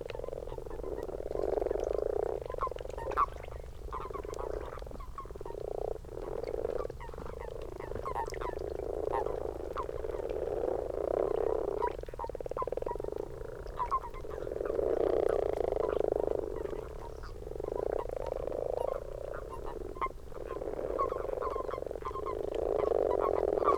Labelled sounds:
Common Frog (Rana temporaria)
- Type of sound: advertisement call